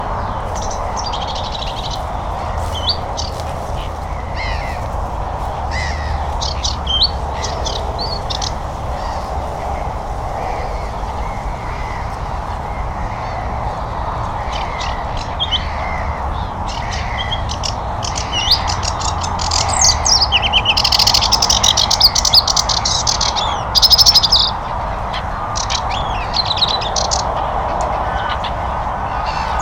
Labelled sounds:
Sedge Warbler (Acrocephalus schoenobaenus)
- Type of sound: song
- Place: Ekeby Wetlands (near Eskilstuna), Eskilstuna, Södermanlands län, Sweden
- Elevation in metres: 10
- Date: 2024-04-18 12:30